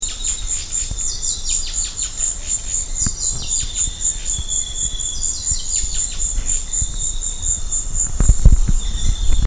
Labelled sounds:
Green-and-rufous Kingfisher (Chloroceryle inda)
- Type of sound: call
- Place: Careiro, Amazonas, Brazil
- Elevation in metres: 20
- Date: 2010-06-06 10:00